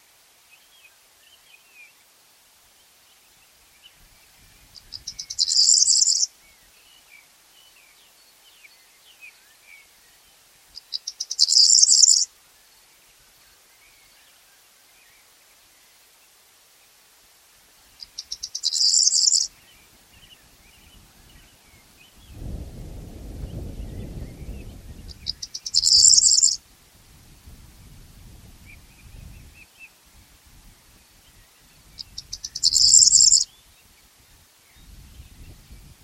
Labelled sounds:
Corn Bunting (Emberiza calandra)
- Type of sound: song